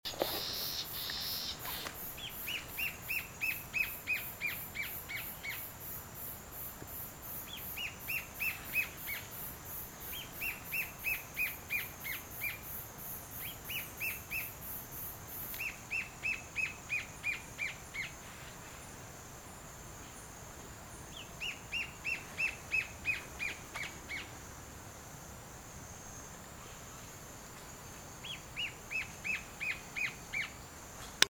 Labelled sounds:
White-flanked Antwren (Myrmotherula axillaris)
- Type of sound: call, song
- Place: Morelia, Caquetá, Colombia
- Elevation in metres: 650
- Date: 2021-07-24 14:30